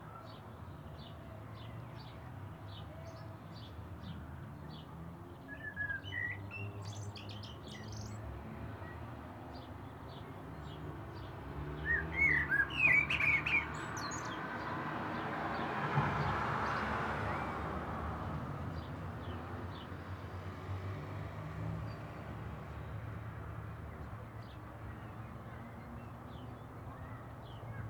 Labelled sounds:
Common Blackbird (Turdus merula)
- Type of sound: song